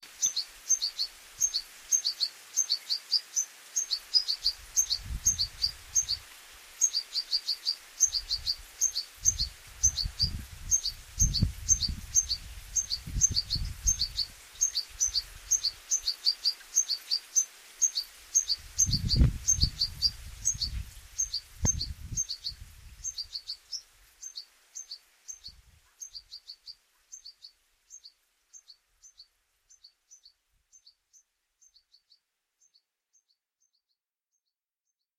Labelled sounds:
European Goldfinch (Carduelis carduelis)
- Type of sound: call
- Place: New Forest District (near Barton on Sea), Hampshire, England, United Kingdom
- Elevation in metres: 10
- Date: 2014-08-31 19:30